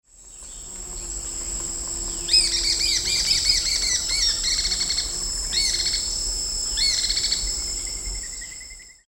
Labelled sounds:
White-ringed Flycatcher (Conopias albovittatus)
- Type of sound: call
- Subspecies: albovittatus
- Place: Esmeraldas: Playa de Oro, village and vicinity, Río Santiago, Ecuador
- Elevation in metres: 80
- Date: 1997-08-11